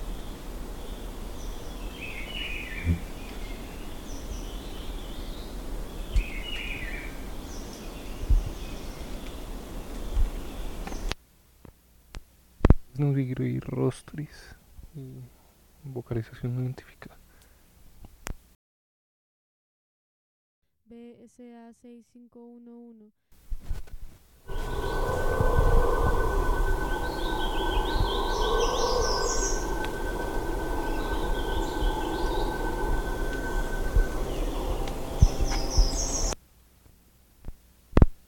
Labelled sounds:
Black-billed Peppershrike (Cyclarhis nigrirostris)